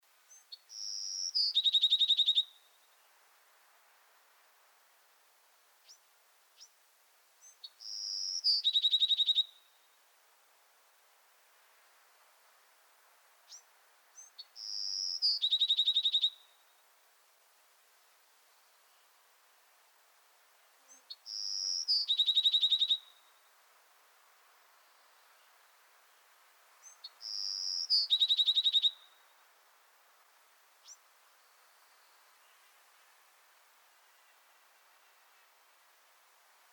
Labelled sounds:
Bewick's Wren (Thryomanes bewickii)
- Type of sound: song
- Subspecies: eremophilus
- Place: Haiwee Pass, Inyo, California, United States
- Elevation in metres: 2400
- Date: 2000-06-15
- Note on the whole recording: individual No 4 recorded on this date